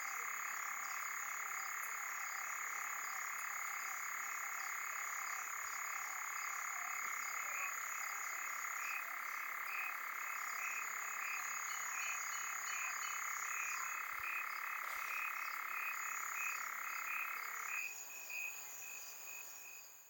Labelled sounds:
Long-tailed Nightjar (Caprimulgus climacurus)
- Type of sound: song